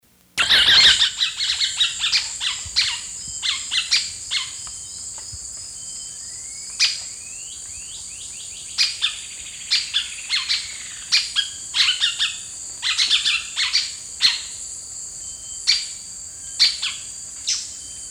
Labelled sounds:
Olive-backed Foliage-gleaner (Automolus infuscatus)
- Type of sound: call
- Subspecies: infuscatus
- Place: Orellana: 'Maxus' road km 37 (27 km SSE Pompeya), Ecuador
- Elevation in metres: 250
- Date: 1994-10-28 17:35